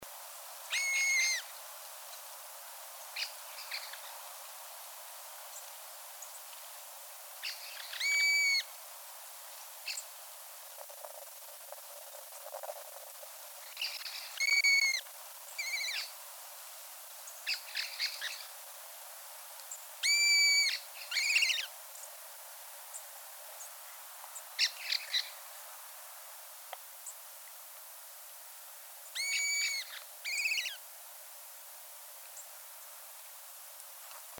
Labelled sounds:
Narrow-billed Woodcreeper (Lepidocolaptes angustirostris)
- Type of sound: call
- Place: Agua Blanca, Santa Cruz, Bolivia
- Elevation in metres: 500
- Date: 2001-09-25 08:30